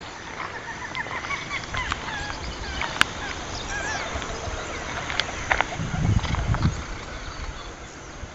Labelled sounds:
Common Gallinule (Gallinula galeata)
- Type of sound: call
- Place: Bachaquero, Venezuela
- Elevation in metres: 10
- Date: 2011-03-16